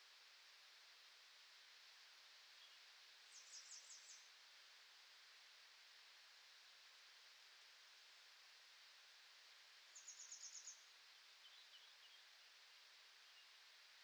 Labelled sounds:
Grey Wagtail (Motacilla cinerea)
- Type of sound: song